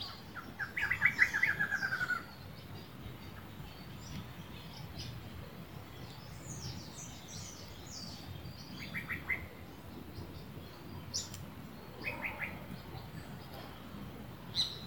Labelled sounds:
Bar-crested Antshrike (Thamnophilus multistriatus)
- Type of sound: song
- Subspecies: brachyurus
- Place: Reserva La Romera, Sabaneta, Antioquia, Colombia
- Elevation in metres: 1900
- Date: 2018-06-01 07:00